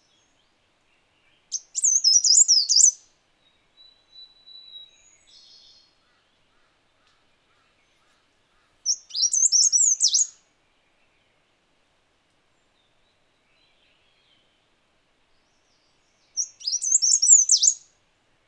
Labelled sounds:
Grey-hooded Warbler (Phylloscopus xanthoschistos)
- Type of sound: song